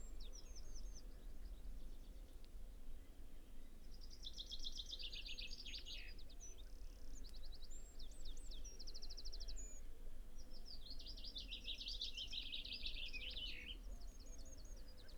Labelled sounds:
Willow Warbler (Phylloscopus trochilus)
- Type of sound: song